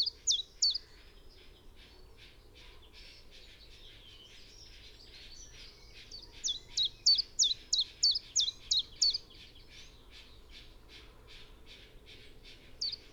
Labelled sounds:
Common Chiffchaff (Phylloscopus collybita)
- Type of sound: song